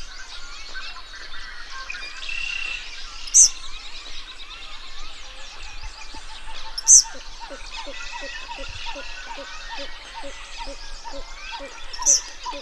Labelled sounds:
Eastern Kingbird (Tyrannus tyrannus)